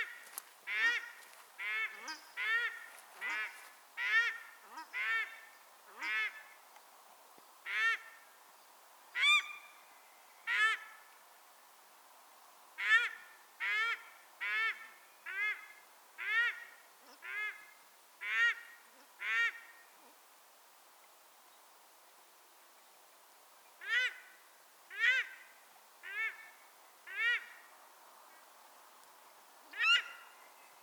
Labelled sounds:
Paradise Shelduck (Tadorna variegata)
- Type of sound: call